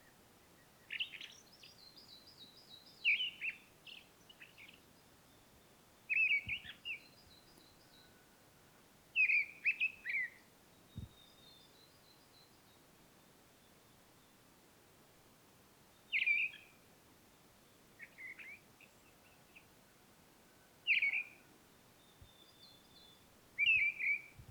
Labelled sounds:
Mistle Thrush (Turdus viscivorus)
- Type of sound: song